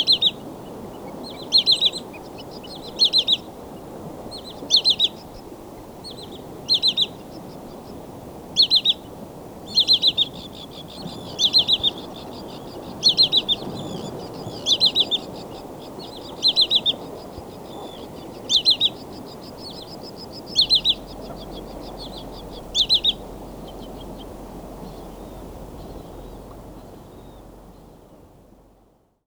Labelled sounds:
Wood Sandpiper (Tringa glareola)